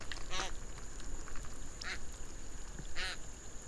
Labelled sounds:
American White Ibis (Eudocimus albus)
- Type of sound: call
- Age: adult
- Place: Ahome, Sinaloa, Mexico
- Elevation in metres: 0
- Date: 2020-07-07 06:30